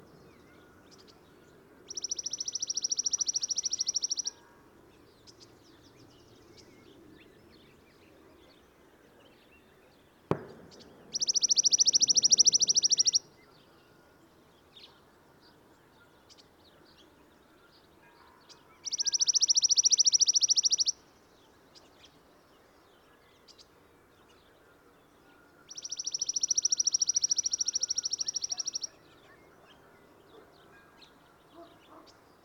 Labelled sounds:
Chipping Sparrow (Spizella passerina)
- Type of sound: song
- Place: San Miguel Tlaixpán, Texcoco, Estado de México, Mexico
- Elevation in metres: 2500
- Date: 2018-07-18 10:30
- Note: Bird singing and perched at the top of a tree. Secondary shrub vegetation close to a residential zone. Some firework sounds in the recording. High pass filter used